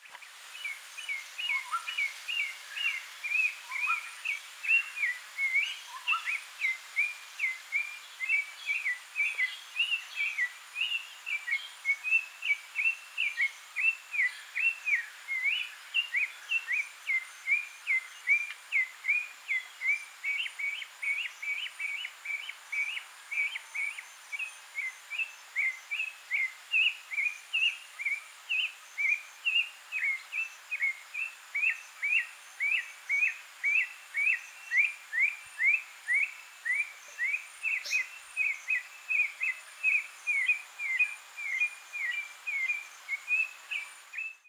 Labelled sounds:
African Thrush (Turdus pelios)
- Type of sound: song
- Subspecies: chiguancoides
- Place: Le Firdou, Kolda, Casamance, Senegal
- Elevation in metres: 10
- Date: 2017-05-18 07:15